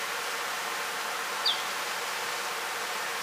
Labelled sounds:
Ortolan Bunting (Emberiza hortulana)
- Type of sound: nocturnal flight call
- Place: Montpellier, Hérault, Occitanie, France
- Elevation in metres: 40
- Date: 2023-04-25 03:09